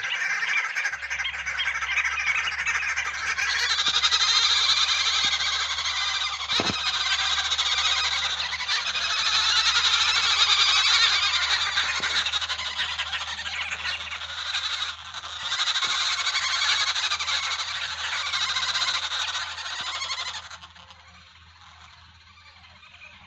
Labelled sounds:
Green Wood Hoopoe (Phoeniculus purpureus)
- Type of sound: call